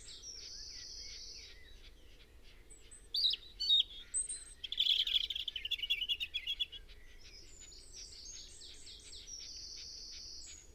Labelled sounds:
European Robin (Erithacus rubecula)
- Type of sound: song